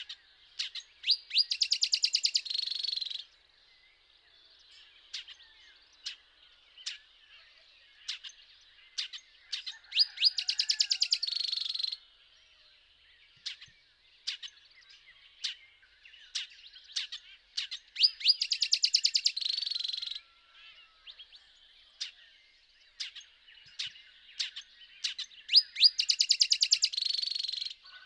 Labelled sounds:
White-throated Towhee (Melozone albicollis)